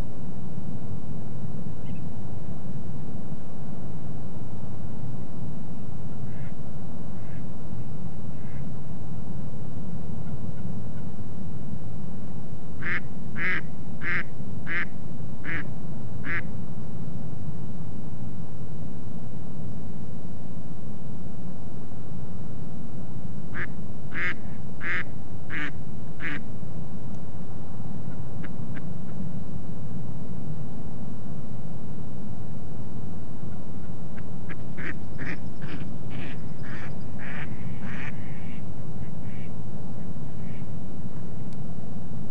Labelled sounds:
Mallard (Anas platyrhynchos)
- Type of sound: nocturnal flight call